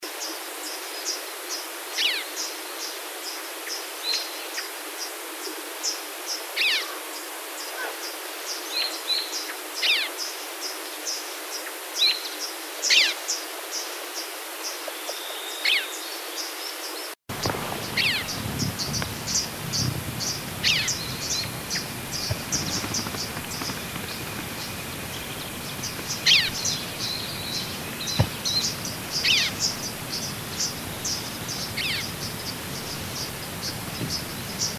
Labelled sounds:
Rufous-bellied Mountain Tanager (Pseudosaltator rufiventris)
- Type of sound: call
- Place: Salta: Finca El Candado, Argentina
- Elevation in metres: 2920
- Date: 2012-11-11 06:10
- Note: Bushy semi-humid canyon in dry puna